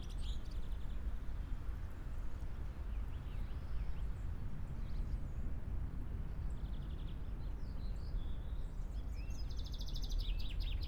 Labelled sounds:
Common Chaffinch (Fringilla coelebs)
- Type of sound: song